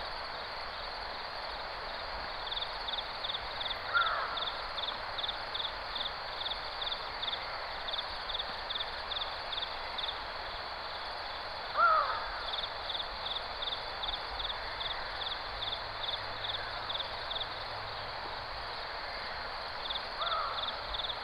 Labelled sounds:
Giant Scops Owl (Otus gurneyi)
- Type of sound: song